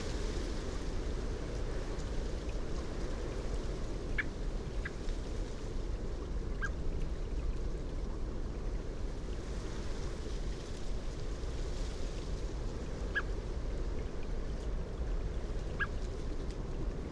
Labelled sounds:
Common Blackbird (Turdus merula)
- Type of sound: call, chup calls
- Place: Glendoyne, Wexford, County Wexford, Ireland
- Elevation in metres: 30
- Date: 2022-12-14 08:00